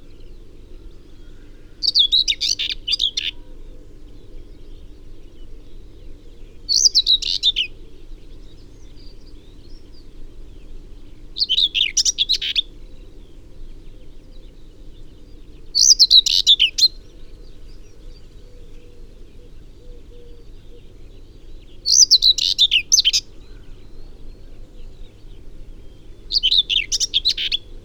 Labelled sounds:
Common Whitethroat (Curruca communis)
- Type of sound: song